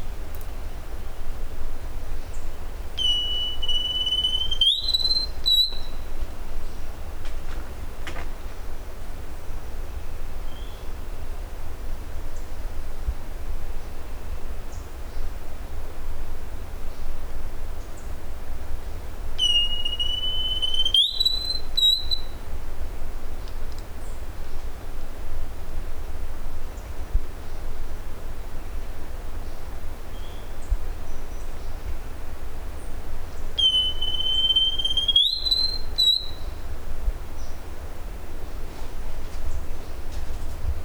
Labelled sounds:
Northern Schiffornis (Schiffornis veraepacis)
- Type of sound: song
- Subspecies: rosenbergi
- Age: adult
- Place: Jijon y Caamaño (Cab. en Rio Blanco) (near Florida), Mira, Carchi, Ecuador
- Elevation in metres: 1000
- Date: 2023-12-26 12:22